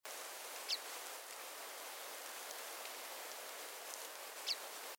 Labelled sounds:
Blyth's Pipit (Anthus godlewskii)
- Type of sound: flight call
- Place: Werkendam, Werkendam, Noord-Brabant, Netherlands
- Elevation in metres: 0
- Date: 2017-01-22 11:43